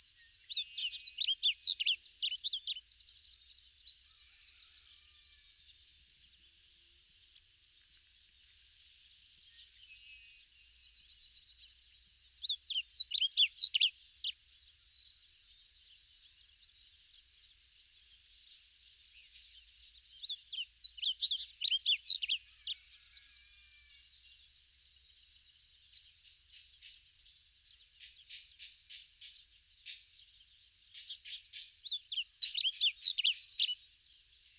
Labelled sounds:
Blue Grosbeak (Passerina caerulea)
- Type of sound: song
- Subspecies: eurhyncha
- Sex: male
- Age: adult
- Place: Iztapalapa (near Ciudad de México), Ciudad de México, Mexico
- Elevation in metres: 2200
- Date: 2020-07-25 09:00